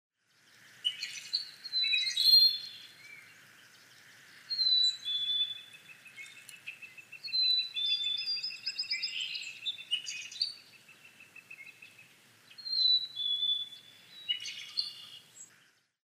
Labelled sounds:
Rusty Blackbird (Euphagus carolinus)
- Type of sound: song
- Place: Oneida Lake, NY, United States
- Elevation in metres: 50
- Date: 2008-04-17